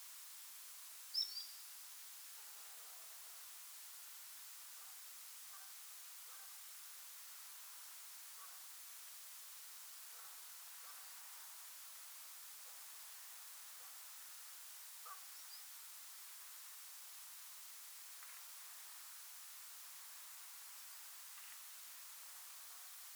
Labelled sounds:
Common Sandpiper (Actitis hypoleucos)
- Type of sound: nocturnal flight call